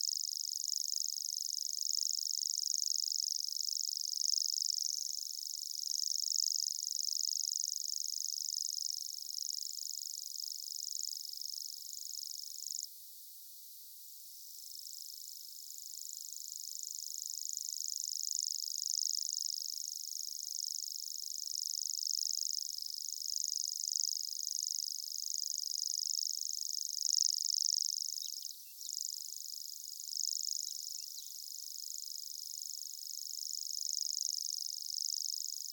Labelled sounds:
Common Grasshopper Warbler (Locustella naevia)
- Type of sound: song